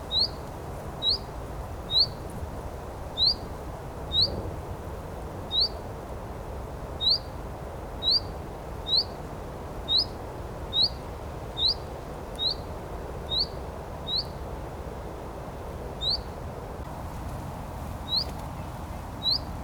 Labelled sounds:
Common Redstart (Phoenicurus phoenicurus)
- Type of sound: call